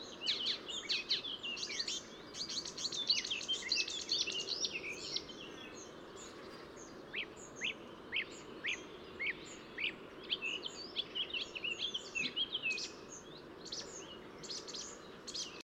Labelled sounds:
Marsh Warbler (Acrocephalus palustris)
- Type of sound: song